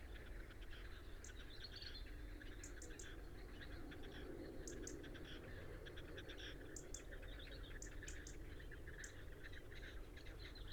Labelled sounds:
Red-legged Partridge (Alectoris rufa)